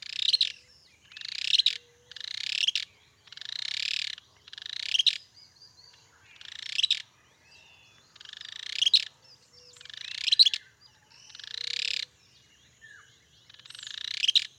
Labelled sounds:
Tawny-crowned Pygmy Tyrant (Euscarthmus meloryphus)
- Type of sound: song